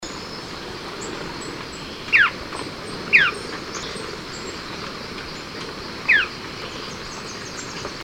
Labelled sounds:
Plain Antvireo (Dysithamnus mentalis)
- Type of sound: call
- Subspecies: aequatorialis
- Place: Guayas: Cerro La Torre, Ecuador
- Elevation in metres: 750
- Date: 1992-07-15